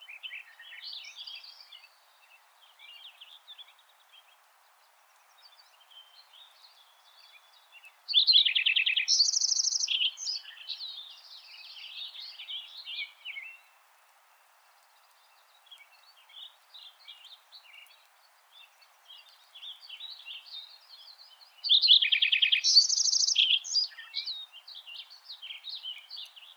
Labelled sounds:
Lincoln's Sparrow (Melospiza lincolnii)
- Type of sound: song